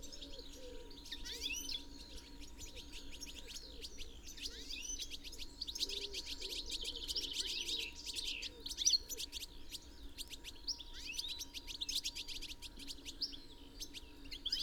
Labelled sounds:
European Goldfinch (Carduelis carduelis)